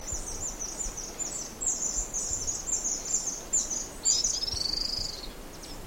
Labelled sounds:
Black-capped Tyrannulet (Phyllomyias nigrocapillus)
- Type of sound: song
- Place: PNN Chingaza, sector Palacio, Colombia
- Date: 2005-07-05 6:19